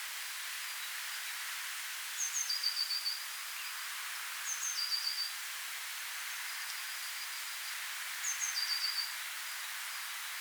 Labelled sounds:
Eurasian Blue Tit (Cyanistes caeruleus)
- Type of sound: song